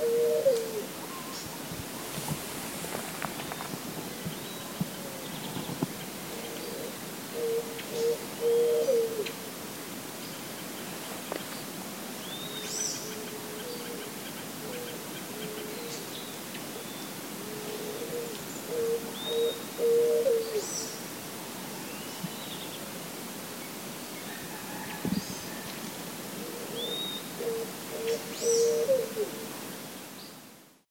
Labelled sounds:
West Peruvian Dove (Zenaida meloda)
- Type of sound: song